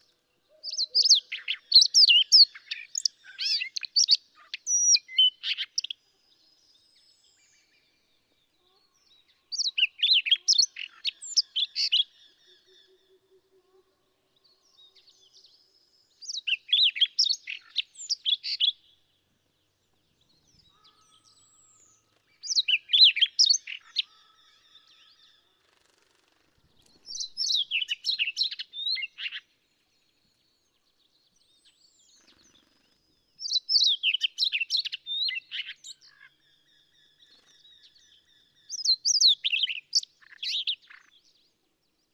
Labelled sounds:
Siberian Rubythroat (Calliope calliope)
- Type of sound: song